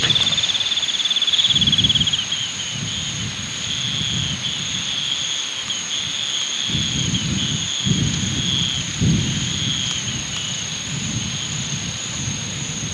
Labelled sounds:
Ocellated Crake (Micropygia schomburgkii)
- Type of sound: song
- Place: Gran Sabana southern side, Bolivar, Venezuela
- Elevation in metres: 800
- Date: 2002-07-27 18:00
- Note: ID certainty 100%. (Archiv. tape 154 side B track 28 seq. A)